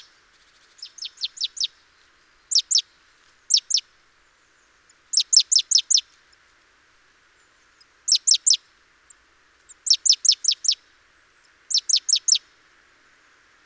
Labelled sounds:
Great Tit (Parus major)
- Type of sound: alarm call